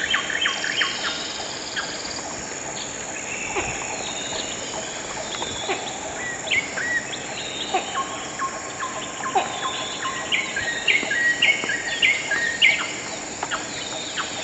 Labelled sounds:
Wrinkled Hornbill (Rhabdotorrhinus corrugatus)
- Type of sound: call